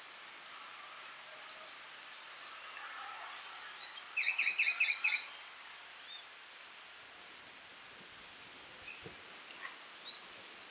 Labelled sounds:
Chinese Sparrowhawk (Accipiter soloensis)
- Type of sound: call
- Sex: male
- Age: adult
- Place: Proyek Rest Area Jatiayu, Gunung Kidul Regency, Special Region of Yogyakarta, Indonesia
- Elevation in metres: 220
- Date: 2022-01-30 15:00
- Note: High pass filter at 1.5 kHz, amplified to -3dB. Zoom H5 with SGH-6 Capsule. One bird was seen calling from teakwood plantation. A couple of bird was seen being aggressive toward resident Crested Serpent Eagle the next day. Sign of breeding in wintering ground?